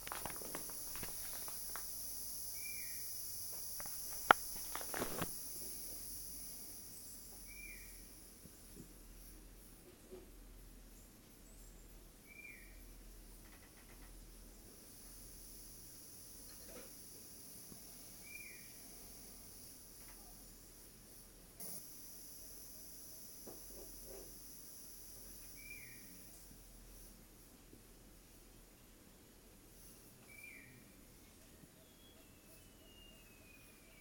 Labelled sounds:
Spotted Wood Kingfisher (Actenoides lindsayi)
- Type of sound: call
- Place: Sibaliw Research Station Panay, Philippines
- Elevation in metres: 800
- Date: 2018-04-26 05:00